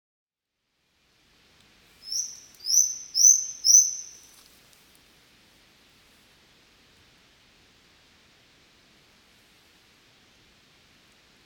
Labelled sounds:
Rufous Scrubbird (Atrichornis rufescens)
- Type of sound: song
- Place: Border Ranges National Park (near Border Ranges), New South Wales, Australia
- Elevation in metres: 800
- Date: 2013-07-09 09:30